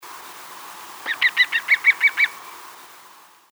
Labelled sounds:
Black-chested Buzzard-Eagle (Geranoaetus melanoleucus)
- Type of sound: song
- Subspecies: melanoleucus
- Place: Morro do Pai Inácio, Chapada Diamantina, Bahia, Brazil
- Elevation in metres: 1150
- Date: 1999-05-07 16:30
- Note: Last of three vocalizations by a single bird flying over the top of the mountain